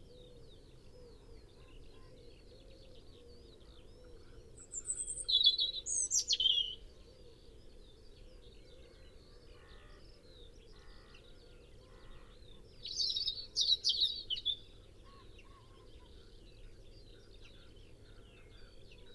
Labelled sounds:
European Robin (Erithacus rubecula)
- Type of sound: song